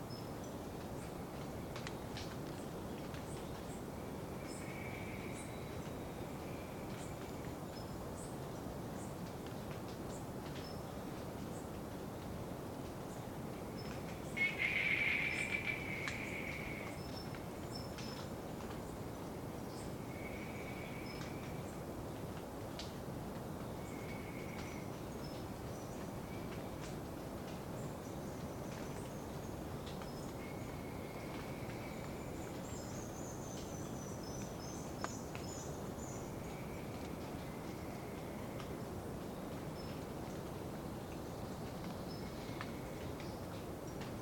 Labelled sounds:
Common Bush Tanager (Chlorospingus flavopectus)